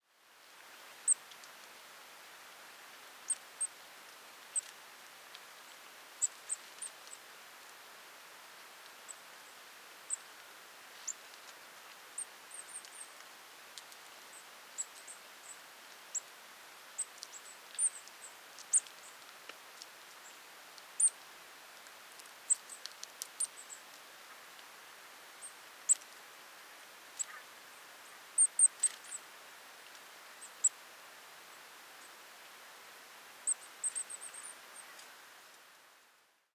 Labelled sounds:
Eurasian Blue Tit (Cyanistes caeruleus)
- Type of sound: call
- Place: Lahepera linnuvaatlustorn (near Kesklahe), Peipsiääre Parish, Tartu maakond, Estonia
- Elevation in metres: 30
- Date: 2022-11-04 10:00
- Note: Faint zit calls while feeding. hpf